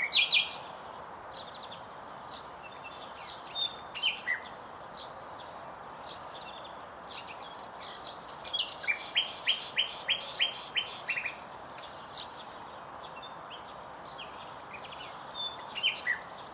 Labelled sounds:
Common Nightingale (Luscinia megarhynchos)
- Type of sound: song